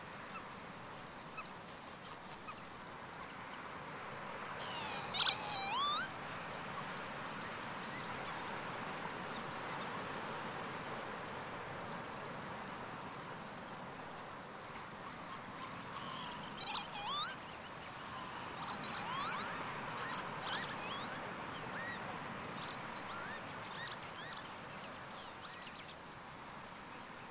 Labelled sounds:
Northern Lapwing (Vanellus vanellus)
- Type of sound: nocturnal flight call